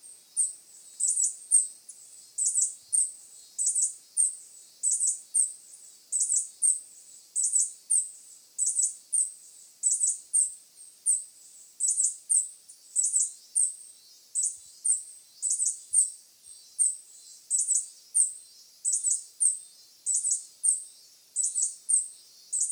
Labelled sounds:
Great-billed Hermit (Phaethornis malaris)
- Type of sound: song